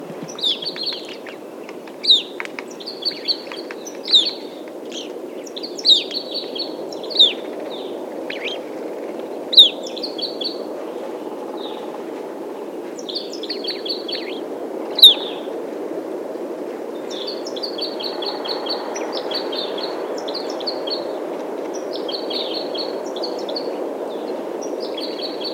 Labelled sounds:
Evening Grosbeak (Hesperiphona vespertina)
- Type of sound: call, flight call
- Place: Grassy Hollow, Angeles National Forest, Los Angeles County, California, United States
- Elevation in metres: 2200
- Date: 2020-01-25 08:04
- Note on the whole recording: Type 1 and type 2 evening grosbeak flight calls, trills, and other vocalizations. Type 2 red crossbills were also singing and making flight calls during the recording. Habitat: open Jeffrey pine and white fir forest. Equipment: Sony PCM-M10, Sennheiser ME62, and a Telinga 22 inch parabola hand-held